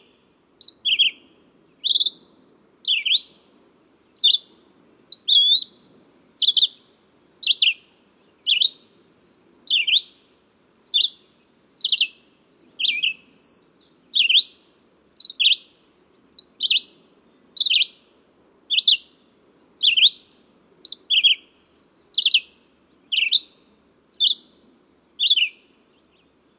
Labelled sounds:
Red-eyed Vireo (Vireo olivaceus)
- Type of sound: song